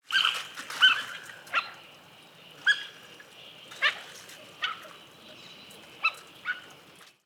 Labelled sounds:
Spotless Crake (Zapornia tabuensis)
- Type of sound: alarm call
- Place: Shanes Park, Blacktown City Council, New South Wales, Australia
- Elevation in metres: 20
- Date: 2016-08-01 15:30